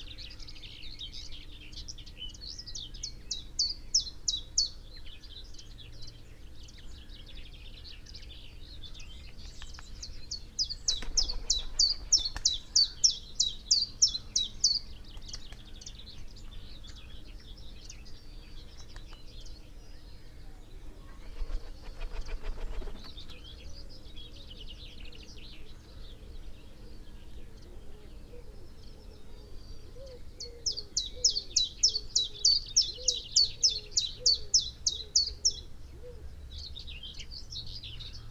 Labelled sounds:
Common Whitethroat (Curruca communis)
- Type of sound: song